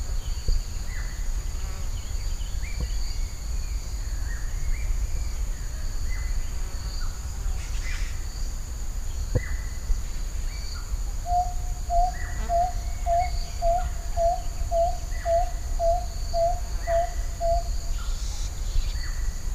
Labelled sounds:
Miombo Pied Barbet (Tricholaema frontata)
- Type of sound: song